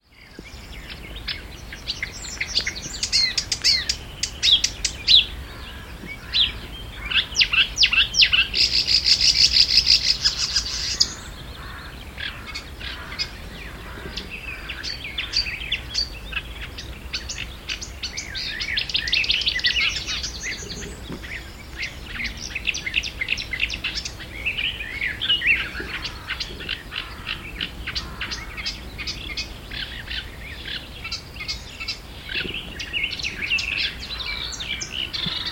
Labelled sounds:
Marsh Warbler (Acrocephalus palustris)
- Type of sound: song
- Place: Berlin, Berlin, Germany
- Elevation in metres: 70
- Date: 2015-06-01 00:00